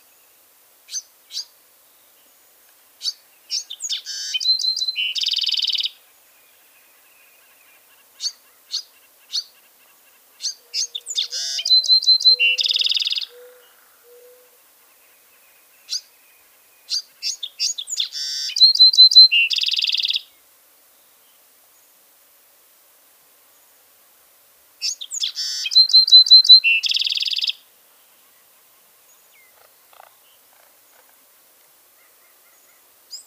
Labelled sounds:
Bewick's Wren (Thryomanes bewickii)